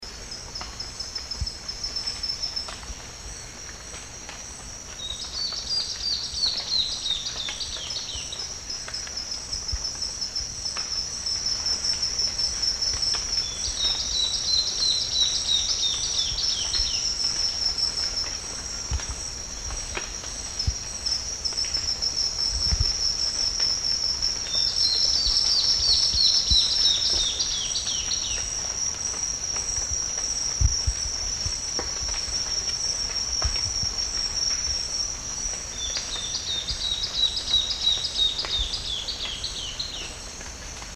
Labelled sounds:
Spot-backed Antbird (Hylophylax naevius)
- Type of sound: song
- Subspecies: ochraceus
- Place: Cristalino Jungle Lodge, MT, Brazil
- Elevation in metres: 250
- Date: 2004-04-05 06:50